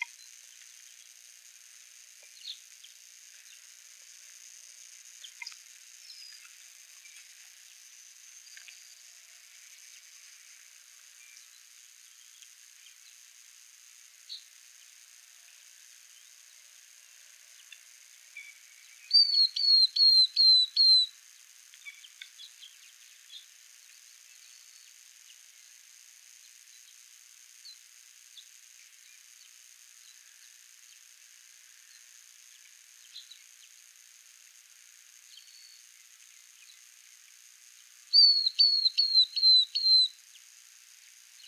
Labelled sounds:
Northern Beardless Tyrannulet (Camptostoma imberbe)